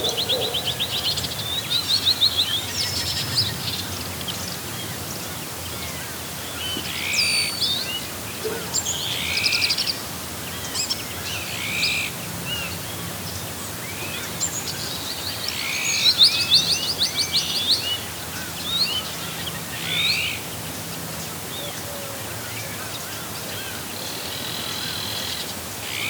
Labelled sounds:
Spotless Starling (Sturnus unicolor)